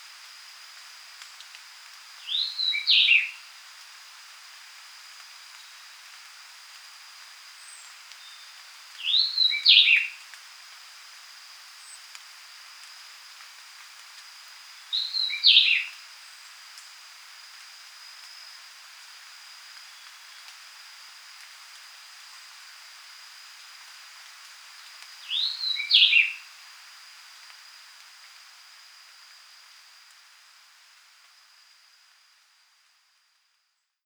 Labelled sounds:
Speckle-breasted Wren (Pheugopedius sclateri)
- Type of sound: song